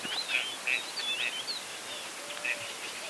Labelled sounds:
Gadwall (Mareca strepera)
- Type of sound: flight call
- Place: Campiña Sur (near Llera), Badajoz, Extremadura, Spain
- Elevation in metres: 380
- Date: 2020-06-05 22:00